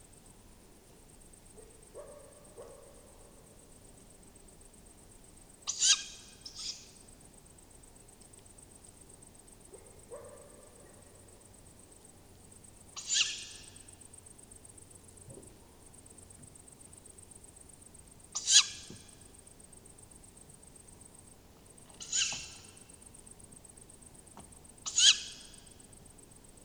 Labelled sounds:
Ural Owl (Strix uralensis)